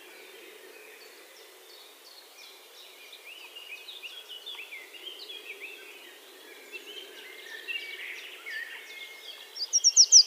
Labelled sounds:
Willow Warbler (Phylloscopus trochilus)
- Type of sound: song